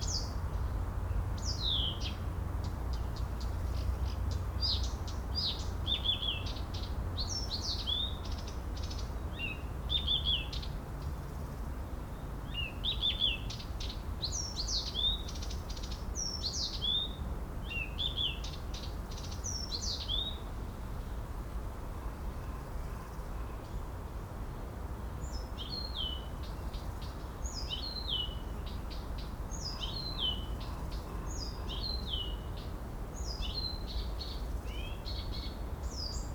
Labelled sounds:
Blyth's Reed Warbler (Acrocephalus dumetorum)
- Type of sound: song